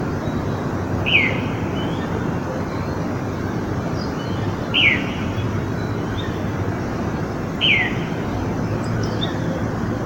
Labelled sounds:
Tropical Mockingbird (Mimus gilvus)
- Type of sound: call
- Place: Costa del Este, near Panama City, Panama
- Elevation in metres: 0
- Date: 2020-04-24 13:25
- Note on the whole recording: Recorded from our balcony. Due to the movement restrictions in place due to coronavirus, I was not permitted to go into the park behind our place to look for it. Song IDed by Nando Quiroz., and is identical to several in xeno-canto (e.g., XC64601). Some traffic noise was in the background